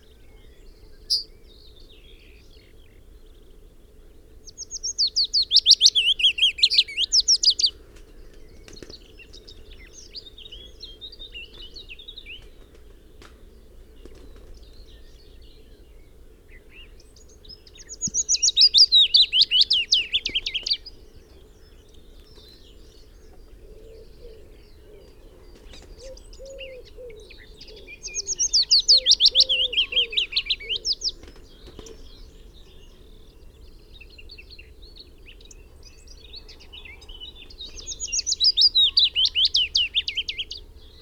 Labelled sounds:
Willow Warbler (Phylloscopus trochilus)
- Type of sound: song